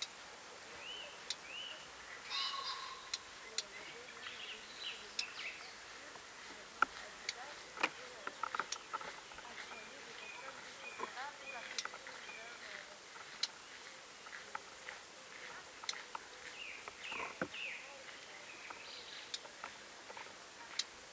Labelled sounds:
Marsh Warbler (Acrocephalus palustris)